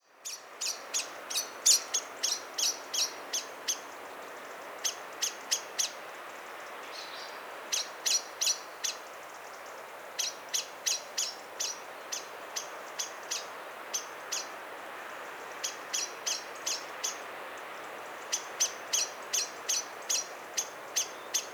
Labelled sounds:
Common Blackbird (Turdus merula)
- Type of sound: alarm call, call
- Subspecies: mauritanicus
- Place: Forêt de Rafraf, Rafraf, Ras Jebel, Gouvernorat de Bizerte, Tunisia
- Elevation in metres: 40
- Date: 2015-11-11 17:30
- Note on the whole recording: Evening alarm. High-pass filter (1500Hz, 6dB)